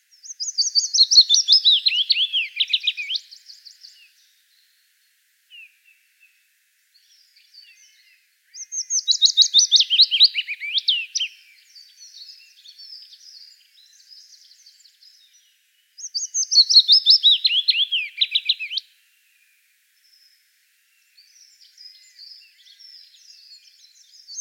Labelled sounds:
Willow Warbler (Phylloscopus trochilus)
- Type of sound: song